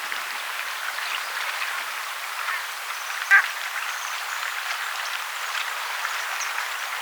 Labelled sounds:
Spanish Imperial Eagle (Aquila adalberti)
- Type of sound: call
- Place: Parque Nacional de Monfragüe (near Torrejón el Rubio), Cáceres, Extremadura, Spain
- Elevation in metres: 260
- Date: 2018-07-01 07:00